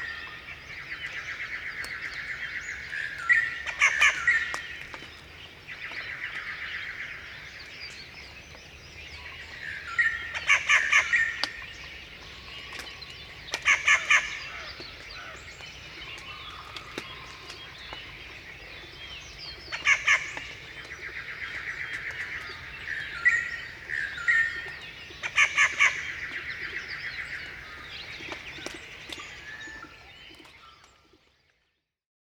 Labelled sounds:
Rufous Treepie (Dendrocitta vagabunda)